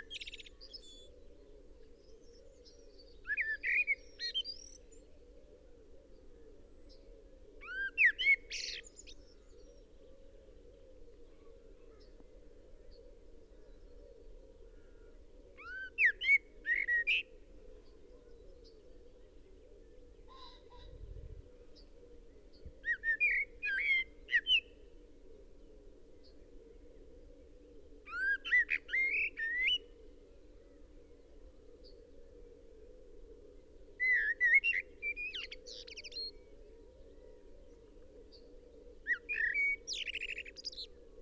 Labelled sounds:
Common Blackbird (Turdus merula)
- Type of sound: song